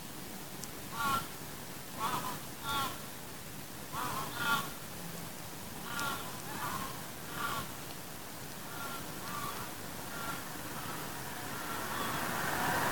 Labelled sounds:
Greylag Goose (Anser anser)
- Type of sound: flight call, nocturnal flight call
- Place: Massena (near Villeneuve-d'Ascq), Nord, Hauts-de-France, France
- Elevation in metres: 30
- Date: 2021-11-23 00:15